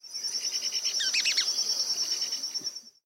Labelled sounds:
Mouse-colored Tyrannulet (Phaeomyias murina)
- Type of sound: call
- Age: adult
- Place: Parque Nacional de Ilha Grande, São Jorge do Patrocínio, Paraná., Brazil
- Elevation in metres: 380
- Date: 2020-10-04 07:30